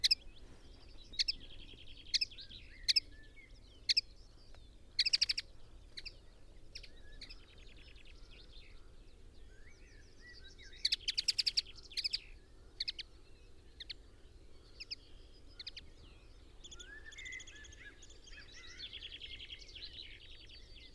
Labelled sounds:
Common Linnet (Linaria cannabina)
- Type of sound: call, flight call
- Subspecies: cannabina
- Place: Ryedale District, (near Helperthorpe), North Yorkshire, England, United Kingdom
- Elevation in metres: 80
- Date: 2019-06-01 05:50
- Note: Linnet call ... not filtered ... parabolic ... background noise